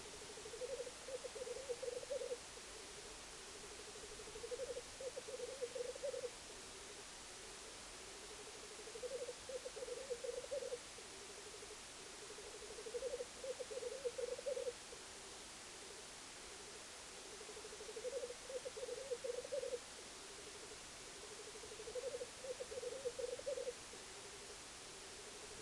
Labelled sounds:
Black Grouse (Lyrurus tetrix)
- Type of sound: song